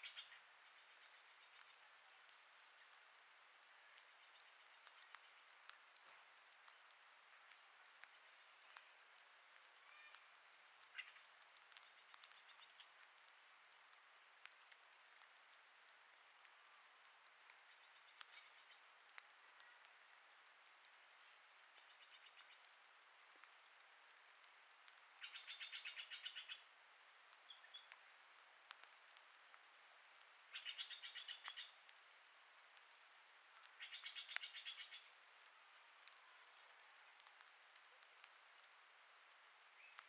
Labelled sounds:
Steller's Jay (Cyanocitta stelleri)
- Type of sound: call